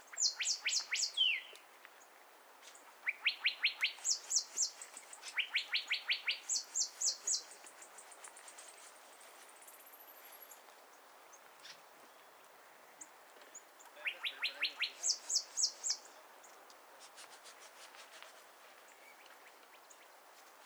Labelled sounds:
Tit-like Dacnis (Xenodacnis parina)
- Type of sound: song